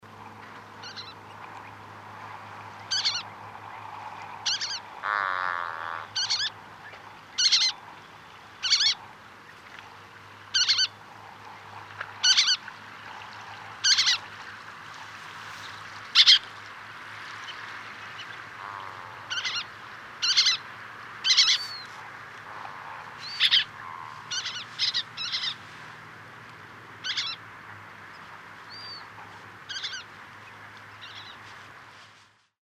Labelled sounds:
Damara Tern (Sternula balaenarum)
- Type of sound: call
- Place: Walvisbay area, Namibia
- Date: 2016-11-08 17:00